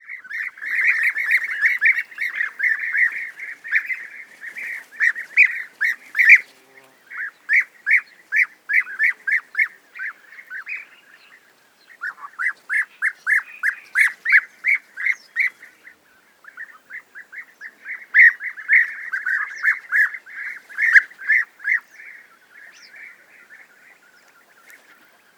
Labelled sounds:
European Bee-eater (Merops apiaster)
- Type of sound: call, flight call
- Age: adult
- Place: Jurilovca, Jurilovca, Tulcea, Romania
- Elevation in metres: 0
- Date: 2023-07-03 19:40
- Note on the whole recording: Breeding colony